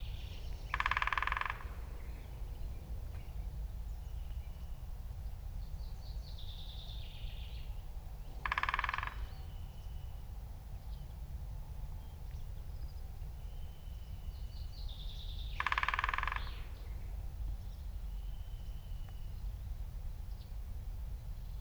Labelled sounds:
Great Spotted Woodpecker (Dendrocopos major)
- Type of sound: drumming
- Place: Gmina Czosnów (near Roztoka), Warsaw West County, Masovian Voivodeship, Poland
- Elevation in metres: 80
- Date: 2021-02-25 09:00
- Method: in the hand